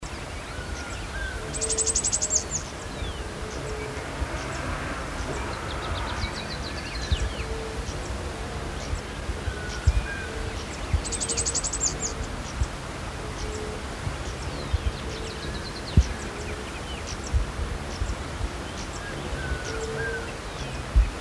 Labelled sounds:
Rusty Flowerpiercer (Diglossa sittoides)
- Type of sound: song
- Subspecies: decorata
- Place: Azuay: upper Yunguilla Valley, Ecuador
- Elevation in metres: 1650
- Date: 2004-03-06 10:00